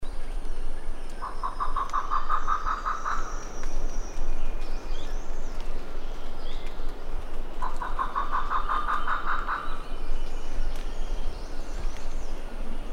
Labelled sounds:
Grey Peacock-Pheasant (Polyplectron bicalcaratum)
- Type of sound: song
- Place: Eaglenest Wildlife Sanctuary, Arunachal Pradesh, India
- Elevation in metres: 1300
- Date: 2011-04-19 07:20